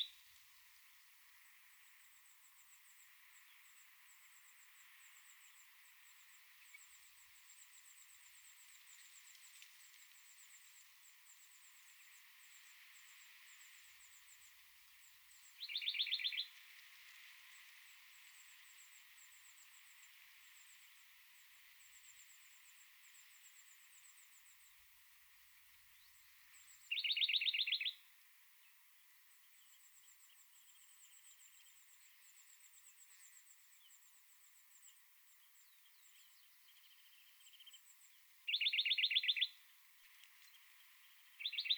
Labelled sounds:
Oak Titmouse (Baeolophus inornatus)
- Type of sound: song